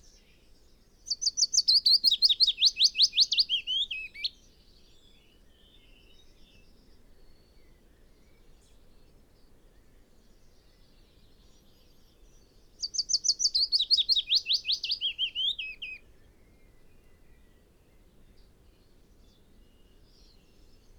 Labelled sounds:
Willow Warbler (Phylloscopus trochilus)
- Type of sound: song